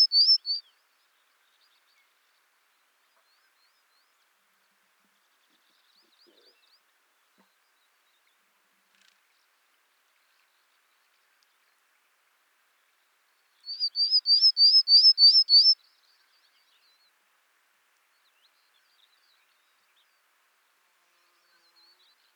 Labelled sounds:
Rosy Pipit (Anthus roseatus)
- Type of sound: song